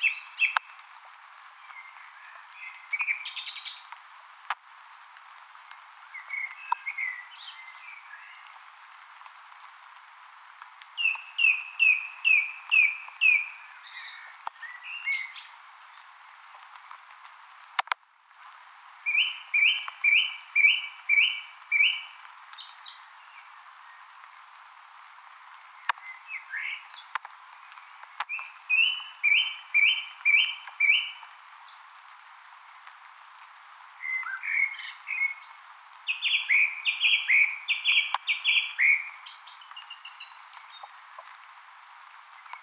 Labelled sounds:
Song Thrush (Turdus philomelos)
- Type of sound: song